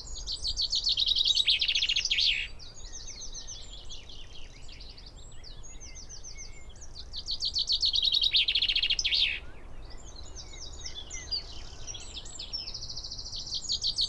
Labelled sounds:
Common Chaffinch (Fringilla coelebs)
- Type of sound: song